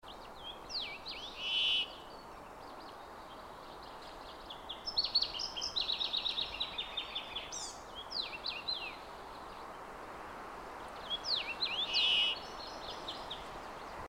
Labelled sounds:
Brambling (Fringilla montifringilla)
- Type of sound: song
- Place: Dzhidinsky District, Buryatiya Republits, Russian Federation
- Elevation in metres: 1400
- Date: 2019-05-31 07:30